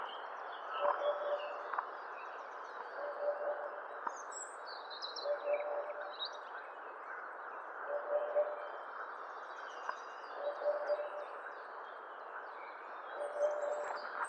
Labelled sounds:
Eurasian Hoopoe (Upupa epops)
- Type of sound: song
- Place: Gmina Kock (near Poizdów-Kolonia), Lubartów County, Lublin Voivodeship, Poland
- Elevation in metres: 140
- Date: 2014-04-21 12:30